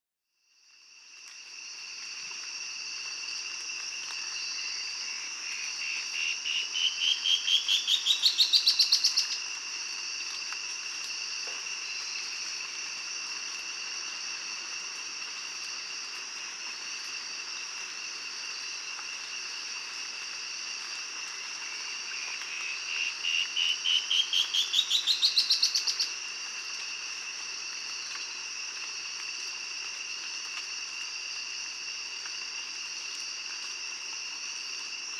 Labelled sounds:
Dusky-throated Antshrike (Thamnomanes ardesiacus)
- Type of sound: song
- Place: Brownsberg, Brokopondo, Suriname
- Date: 2014-03-17 07:00